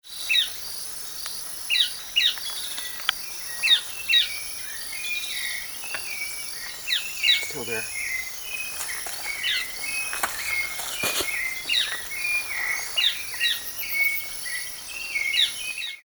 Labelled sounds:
Black-hooded Antwren (Formicivora erythronotos)
- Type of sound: canto
- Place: Proximidades do Rio Mambucaba, Brazil
- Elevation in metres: 10
- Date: 2019-11-08 06:35